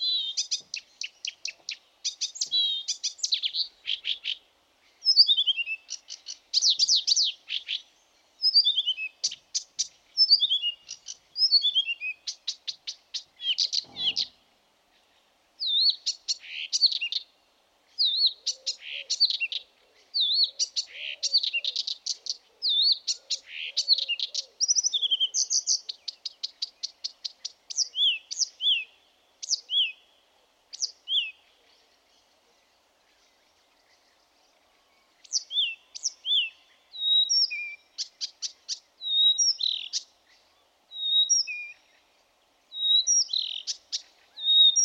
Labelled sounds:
Blyth's Reed Warbler (Acrocephalus dumetorum)
- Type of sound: song